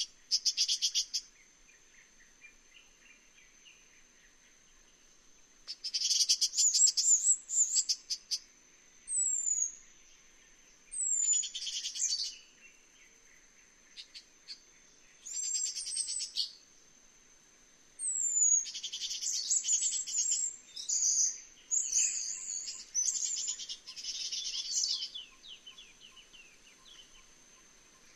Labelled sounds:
Yellow-eyed Black Flycatcher (Melaenornis ardesiacus)